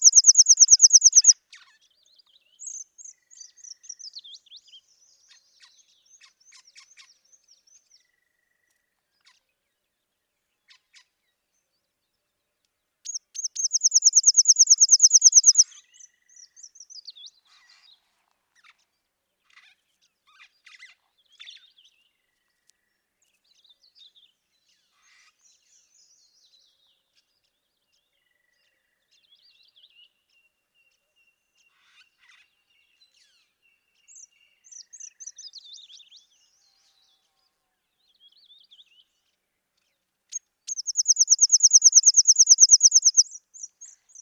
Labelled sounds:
Mouse-colored Penduline Tit (Anthoscopus musculus)
- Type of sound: song